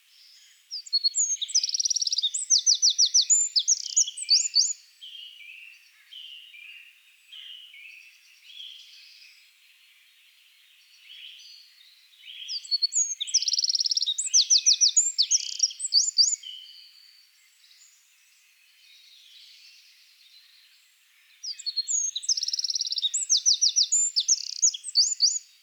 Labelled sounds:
Eurasian Wren (Troglodytes troglodytes)
- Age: adult
- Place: Kudowa-Zdrój, Powiat kłodzki, Dolnośląskie, Poland
- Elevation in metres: 380
- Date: 2020-03-05 06:00